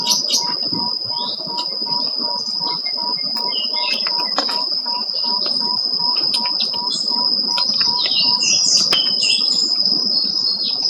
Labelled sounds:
Spotted Bamboowren (Psilorhamphus guttatus)
- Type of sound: song
- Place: Anhembi, São Paulo, Brazil
- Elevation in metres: 550
- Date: 2019-05-12 08:30